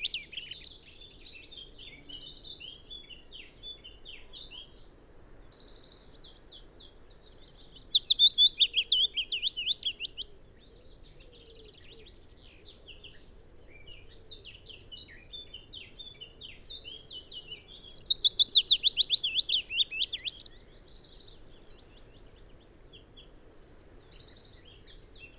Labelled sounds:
Willow Warbler (Phylloscopus trochilus)
- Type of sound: song